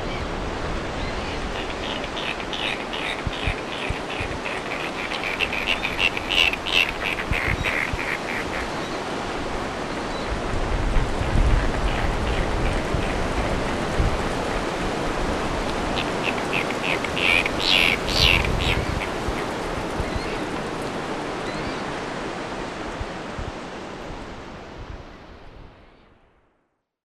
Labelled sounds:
White Tern (Gygis alba)
- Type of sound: song duet (male& female)